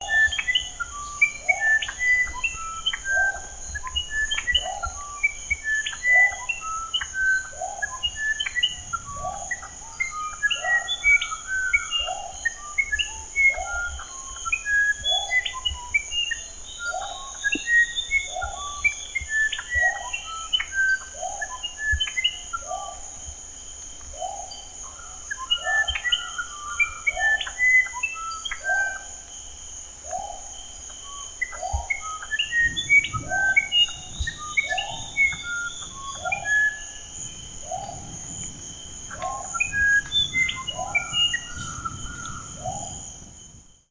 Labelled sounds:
Musician Wren (Cyphorhinus arada)
- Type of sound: song
- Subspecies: transfluvialis
- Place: Novo Airão, Amazonas, Brazil
- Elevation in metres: 70
- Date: 2017-10-13 07:30